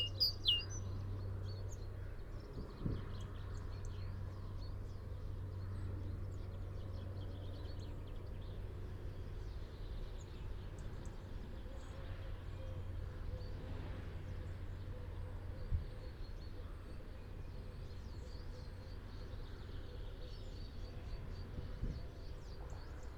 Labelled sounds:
Great Tit (Parus major)
- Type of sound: call